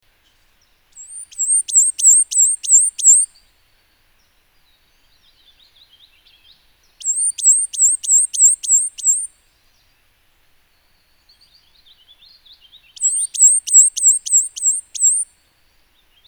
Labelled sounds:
Fawn-breasted Tanager (Pipraeidea melanonota)
- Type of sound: song
- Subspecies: venezuelensis
- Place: Laguna de Pedro Palo, Cundinamarca, Colombia
- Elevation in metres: 2000
- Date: 2011-06-05 09:20